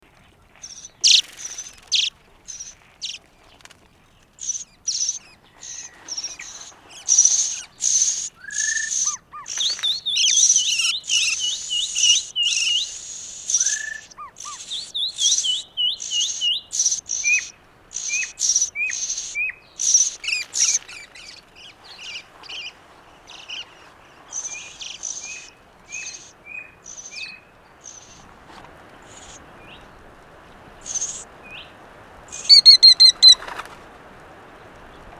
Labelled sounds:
Grey-capped Social Weaver (Pseudonigrita arnaudi)
- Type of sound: call
- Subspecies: australoabyssinicus
- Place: Mega - Magado Road, Ethiopia
- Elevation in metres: 1600
- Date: 2015-01-06 14:00
- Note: calls from a small flock in open thornscrub at the edge of a lava field, responding to playback of Pearl-spotted Owlet